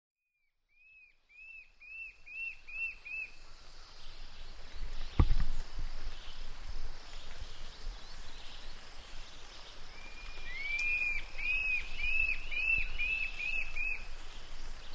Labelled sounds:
Tufted Antshrike (Mackenziaena severa)
- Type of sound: song
- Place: APA Capivari Monos, São Paulo, SP, Brazil
- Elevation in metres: 760
- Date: 2010-01-08 07:30